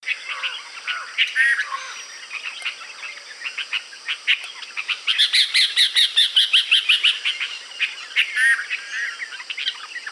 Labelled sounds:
Red-vented Bulbul (Pycnonotus cafer)
- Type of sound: alarm call
- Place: Kannur, Kerala, India
- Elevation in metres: 50
- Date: 2018-03-29 06:30
- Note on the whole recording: Recording was not modified. The bird was perched on an electric-wire. The call was somewhat different from the usual ones of Pycnonotus cafer. It can be an alarm call